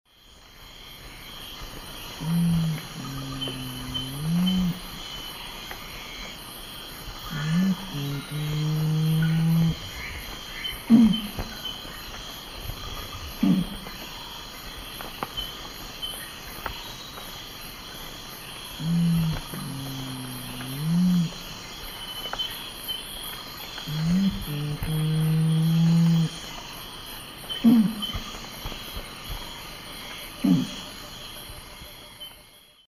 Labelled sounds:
Salvin's Curassow (Mitu salvini)
- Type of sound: song
- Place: Sucumbíos: 'Sacha Lodge', n bank Río Napo, Ecuador
- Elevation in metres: 220